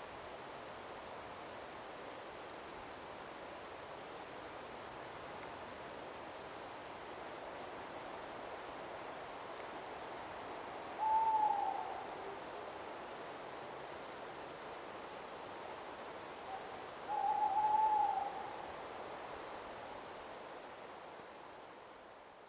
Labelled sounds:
Tawny Owl (Strix aluco)
- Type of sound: song